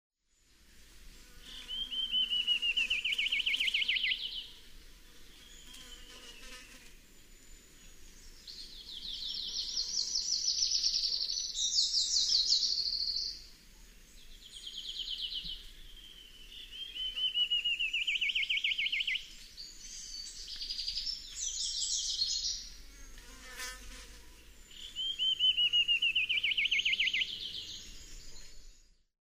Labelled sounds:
Stripe-throated Jery (Neomixis striatigula)
- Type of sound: song
- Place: Andasibe-Mantadia National Park, Toamasina, Madagascar
- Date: 2012-10-24 09:00